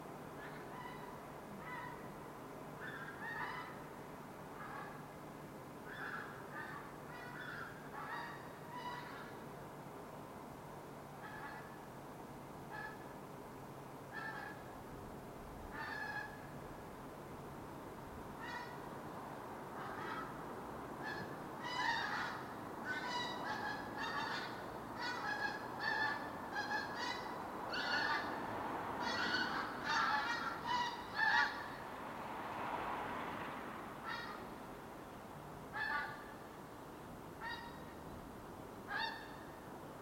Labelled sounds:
Greater White-fronted Goose (Anser albifrons)
- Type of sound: call, flight call, nocturnal flight call
- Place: Filey, North Yorkshire, England, United Kingdom
- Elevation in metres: 40
- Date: 2020-11-13 18:32